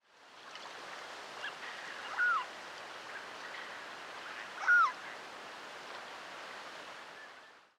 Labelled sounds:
Mute Swan (Cygnus olor)
- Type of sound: call
- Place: Sääre, Saaremaa Parish, Saare County, Estonia
- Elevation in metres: 0
- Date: 2022-10-27 09:00